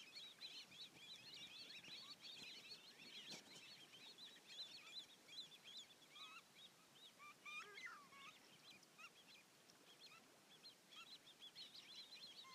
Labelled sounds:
Hooded Grebe (Podiceps gallardoi)